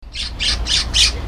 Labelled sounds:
California Scrub Jay (Aphelocoma californica)
- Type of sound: call
- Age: adult
- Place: 2310 North Wygant Street, North Portland, Multnomah County, Oregon, United States
- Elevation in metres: 60
- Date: 2019-08-25 18:05